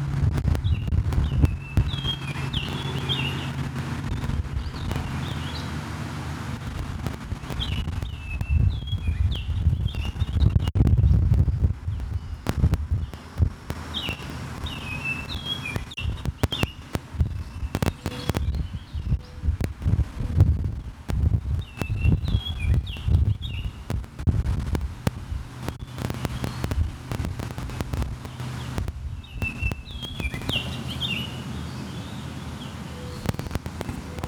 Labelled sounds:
Baltimore Oriole (Icterus galbula)